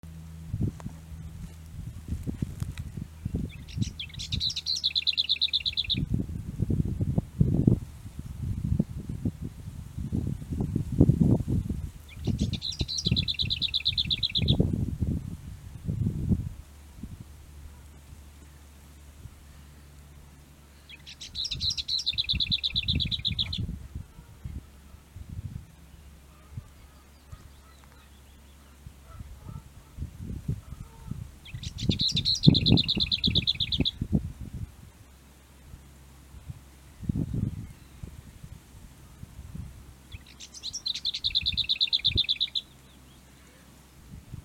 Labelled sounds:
Lesser Whitethroat (Curruca curruca)
- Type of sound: song
- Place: Druridge Pools, Northumberland, England, United Kingdom
- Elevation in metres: 10
- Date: 2019-04-28 11:00